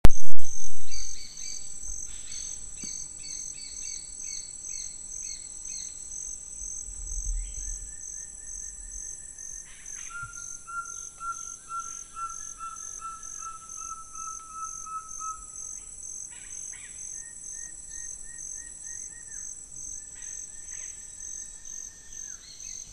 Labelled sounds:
Rusty-belted Tapaculo (Liosceles thoracicus)
- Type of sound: song
- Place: CM2, PE (Rio Amigillos), Peru
- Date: 2007-11-23 09:57
- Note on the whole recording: track T1568. Habitat: Terra firme. Weather: Cool, cloudy. Distance to observer: 10m. Id-ed by: Voice+sight. Sex of main vocalizer: M?. Number vocalizing: 1